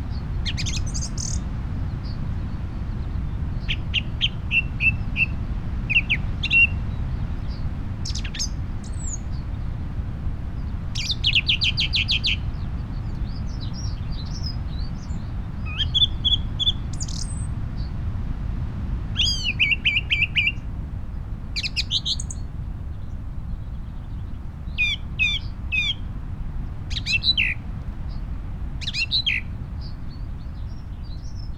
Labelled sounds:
Song Thrush (Turdus philomelos)
- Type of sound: song